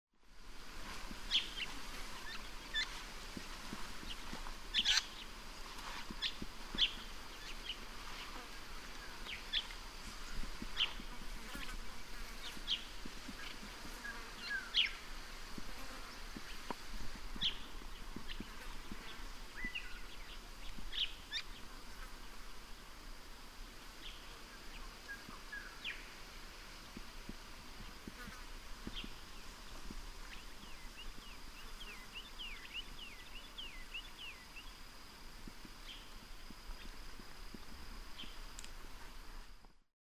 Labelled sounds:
White-browed Woodswallow (Artamus superciliosus)
- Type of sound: call
- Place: Wyperfeld National Park, Victoria, Australia
- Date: 2023-10-17 16:00